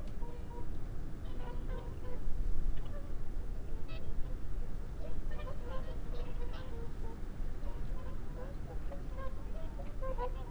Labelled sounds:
Whooper Swan (Cygnus cygnus)